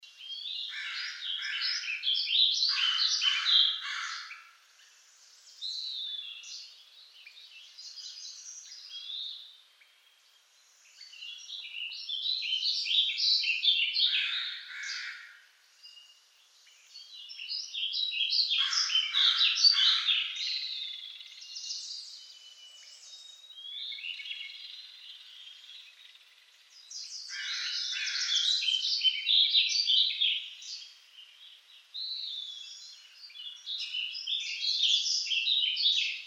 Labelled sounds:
Warbling Vireo (Vireo gilvus)
- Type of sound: song
- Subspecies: swainsoni
- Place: Tyhee Lake Provincial Park, near Telkwa, British Columbia, Canada
- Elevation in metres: 500
- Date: 2014-06-22 06:08
- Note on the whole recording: singing from aspen canopy